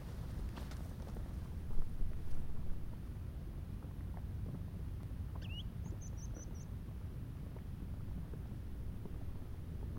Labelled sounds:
Spotted Redshank (Tringa erythropus)
- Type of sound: flight call
- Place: Wellerlooi, Bergen, Hamert, Pikmeeuwenwater, Netherlands
- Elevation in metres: 30
- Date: 2022-10-14 08:46